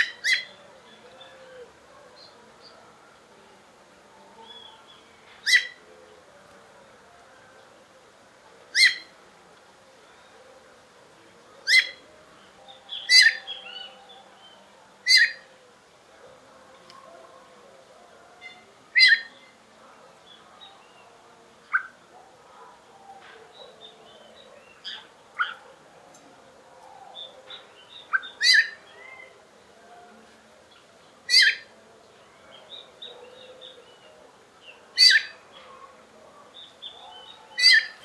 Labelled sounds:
Creamy-bellied Thrush (Turdus amaurochalinus)
- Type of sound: call